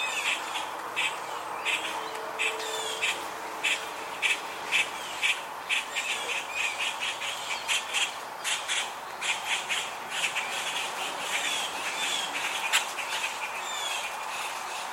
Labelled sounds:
Common Grackle (Quiscalus quiscula)
- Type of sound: flight call